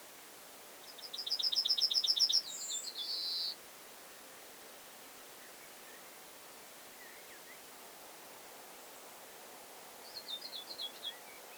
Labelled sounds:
Common Whitethroat (Curruca communis)
- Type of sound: song